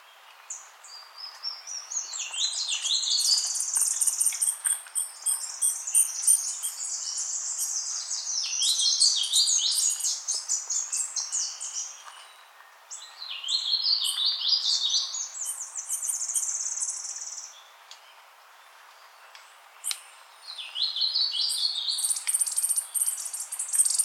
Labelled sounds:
Rufous-rumped Antwren (Euchrepomis callinota)
- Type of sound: song
- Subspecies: callinota
- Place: Mindo (near San Carlos), Cantón San Miguel de Los Bancos, Pichincha, Ecuador
- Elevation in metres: 1500
- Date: 2023-10-03 06:00